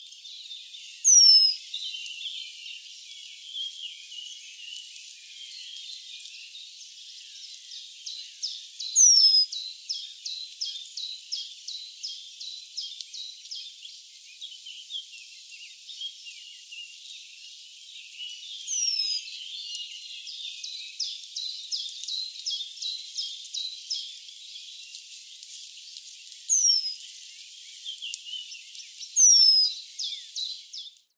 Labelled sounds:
Eurasian Penduline Tit (Remiz pendulinus)
- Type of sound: call
- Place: Ins, Erlach District, Canton of Bern, Switzerland
- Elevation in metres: 460
- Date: 2014-04-09 10:00